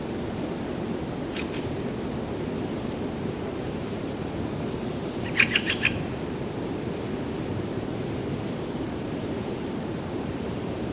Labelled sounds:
Fieldfare (Turdus pilaris)
- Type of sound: call